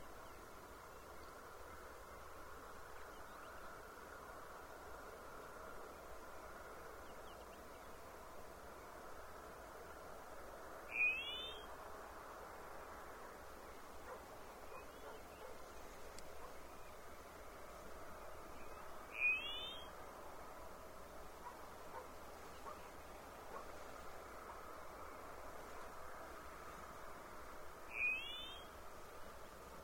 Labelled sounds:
Dupont's Lark (Chersophilus duponti)
- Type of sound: call